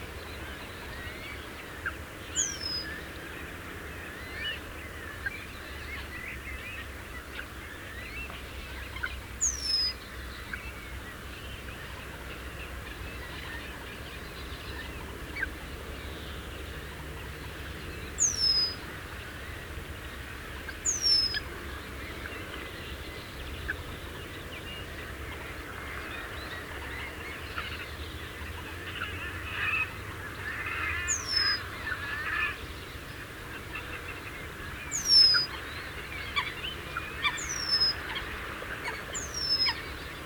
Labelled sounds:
Eurasian Penduline Tit (Remiz pendulinus)
- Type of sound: song
- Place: Sundet, Faaborg-Midtfyn Municipality, Region of Southern Denmark, Denmark
- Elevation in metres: 0
- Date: 2001-07-08 09:30